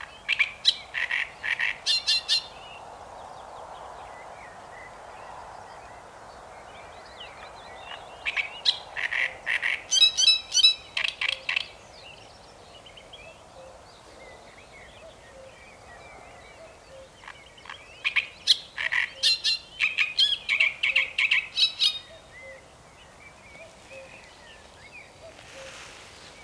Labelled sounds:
Great Reed Warbler (Acrocephalus arundinaceus)
- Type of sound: song